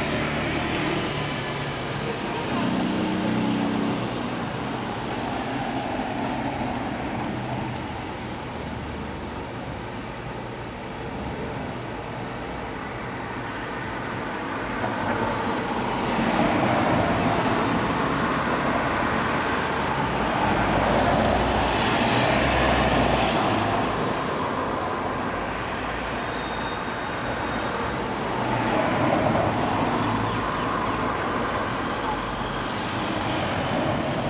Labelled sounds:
Common Myna (Acridotheres tristis)